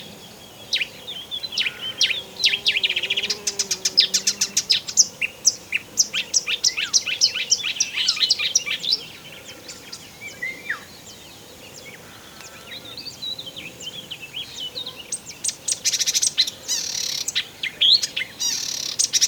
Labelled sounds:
Marsh Warbler (Acrocephalus palustris)
- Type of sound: song
- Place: Porto Mantovano, Provincia di Mantova, Lombardia, Italy
- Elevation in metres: 20
- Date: 2019-06-02 08:00
- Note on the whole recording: No filtering, 10 meters distance from microphone. File audio extracted from video recording